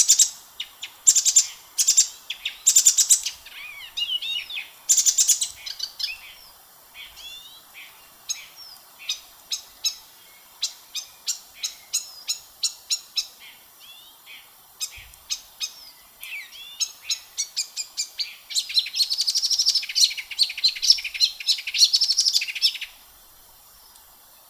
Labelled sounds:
Icterine Warbler (Hippolais icterina)
- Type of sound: song